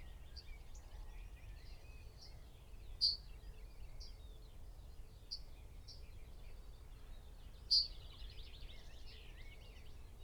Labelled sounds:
Willow Warbler (Phylloscopus trochilus)
- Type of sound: song